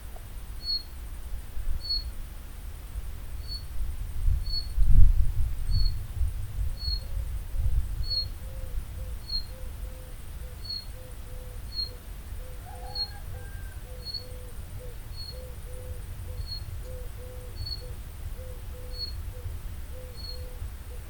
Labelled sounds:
Thrush Nightingale (Luscinia luscinia)
- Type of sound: call